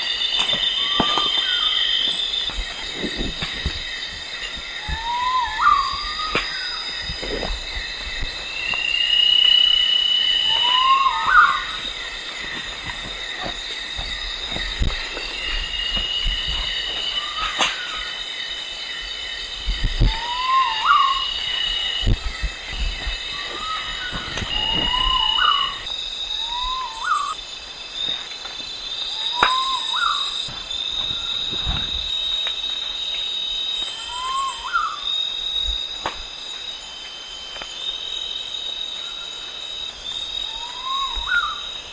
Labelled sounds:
Gould's Frogmouth (Batrachostomus stellatus)
- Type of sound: song